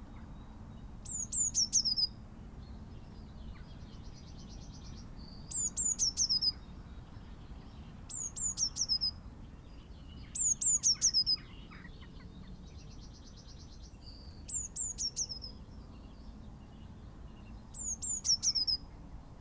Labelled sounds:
Eurasian Blue Tit (Cyanistes caeruleus)
- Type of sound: call